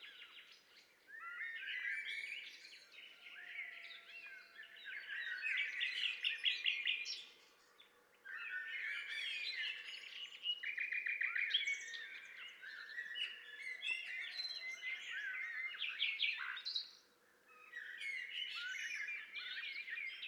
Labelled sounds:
Common Nightingale (Luscinia megarhynchos)
- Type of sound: song